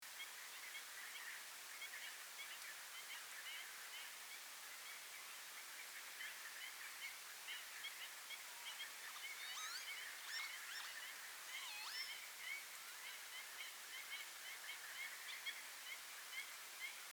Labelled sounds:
Black-winged Stilt (Himantopus himantopus)
- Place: Petiville, France
- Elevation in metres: 10
- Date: 2024-04-14 23:00
- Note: with lapwing